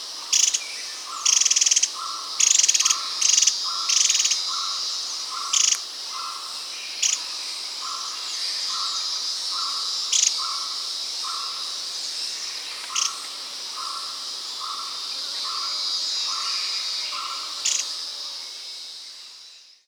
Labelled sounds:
Slaty-bellied Tesia (Tesia olivea)
- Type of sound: alarm call